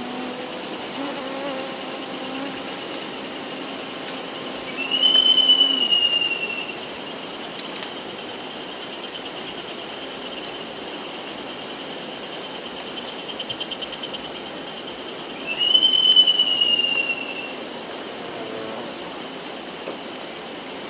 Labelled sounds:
Slaty-crowned Antpitta (Grallaricula nana)